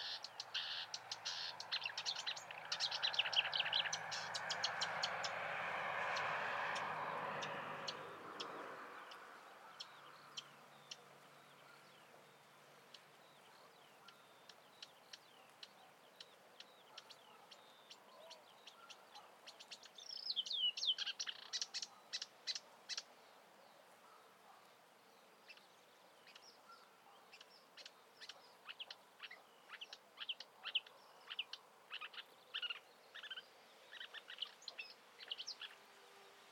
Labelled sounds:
Marsh Warbler (Acrocephalus palustris)
- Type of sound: song